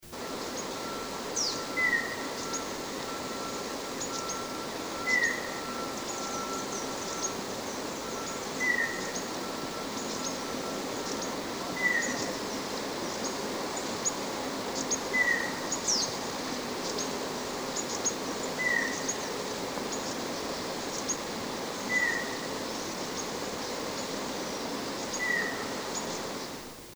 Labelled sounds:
Red-and-white Antpitta (Grallaria erythroleuca)
- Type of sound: call
- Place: Cusco: 'Inca Trail' between Wynnawaynu and Machu Picchu, Peru
- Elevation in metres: 2700
- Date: 1983-07-13